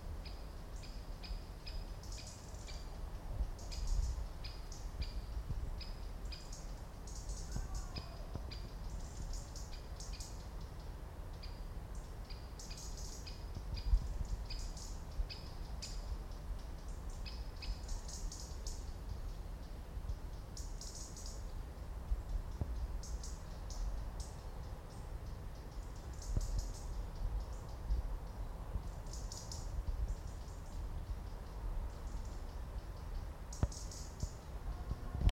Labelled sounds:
European Robin (Erithacus rubecula)
- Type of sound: alarm call